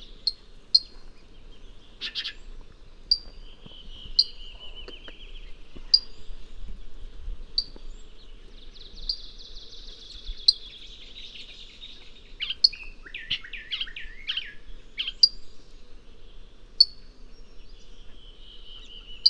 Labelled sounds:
Madagascar Grebe (Tachybaptus pelzelnii)
- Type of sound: alarm call